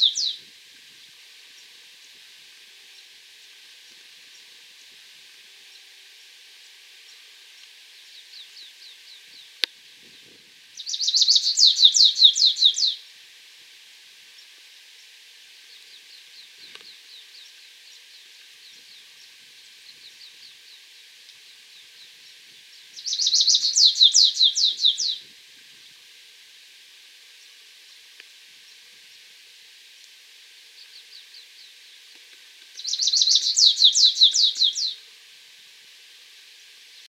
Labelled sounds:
Stripe-tailed Yellow Finch (Sicalis citrina)
- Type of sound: song